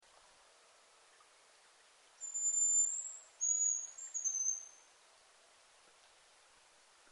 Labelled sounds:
Hazel Grouse (Tetrastes bonasia)
- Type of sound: song
- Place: Knyszyn Forest, Poland
- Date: 2011-03-15